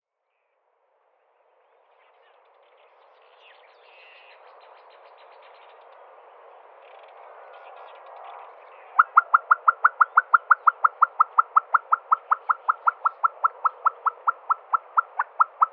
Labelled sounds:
Moustached Turca (Pteroptochos megapodius)
- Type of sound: call, duet, song
- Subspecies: megapodius
- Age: adult
- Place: Cerro Manquehue, Chile
- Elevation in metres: 1500
- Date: 2020-09-15 11:30